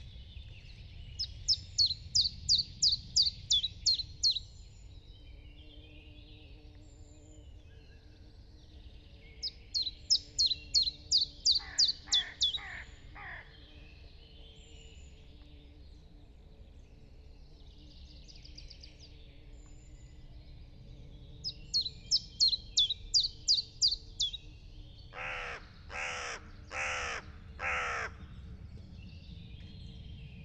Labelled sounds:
Common Chiffchaff (Phylloscopus collybita)
- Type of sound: song
- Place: Veckholms skjutfält, Uppland, Sweden
- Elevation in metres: 40
- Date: 2023-05-19 07:14